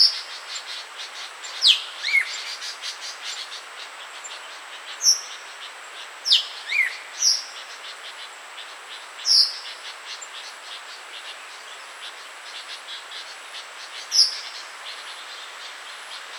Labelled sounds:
Hair-crested Drongo (Dicrurus hottentottus)
- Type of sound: song